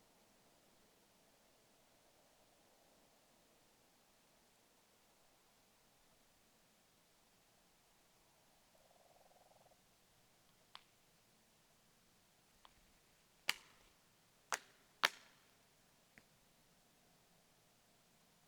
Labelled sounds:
European Nightjar (Caprimulgus europaeus)